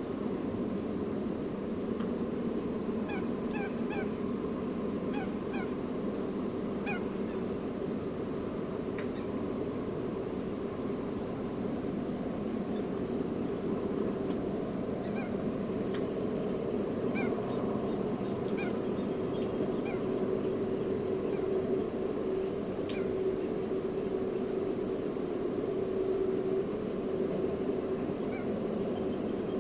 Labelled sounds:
Eurasian Coot (Fulica atra)